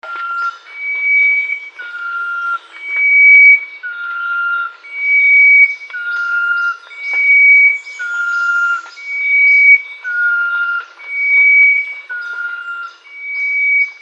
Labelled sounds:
Chestnut-breasted Wren (Cyphorhinus thoracicus)
- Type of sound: alarm call
- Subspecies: dichrous
- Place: Cali, Valle del Cauca, Colombia
- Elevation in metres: 2000
- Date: 2017-09-16 08:58
- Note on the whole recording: Clearly calls after pb, with bird originally singing very differently. Some fft and noise filtering performed. Habitat reasonable dark, hill forest